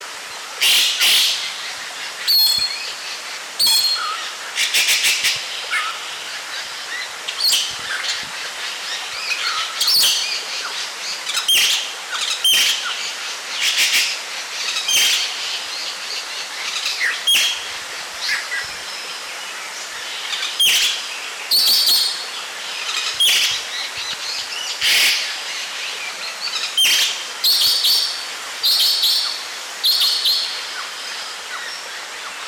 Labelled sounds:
Sri Lanka Blue Magpie (Urocissa ornata)
- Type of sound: call
- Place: Martin's Lodge area, Sri Lanka
- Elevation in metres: 440
- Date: 2007-03-08 09:00
- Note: Up to 7 birds together in trees, right below old entrance gate to Sinharaja reserve